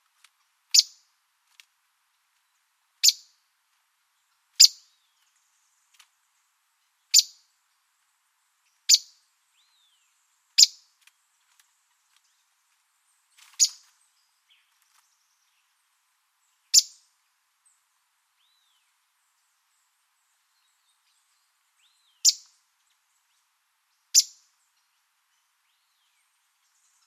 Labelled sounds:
Dusky Leaftosser (Sclerurus obscurior)
- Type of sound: call
- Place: Parque do Zizo, Sao Paulo State, Brazil
- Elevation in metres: 700
- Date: 2016-09-10 09:00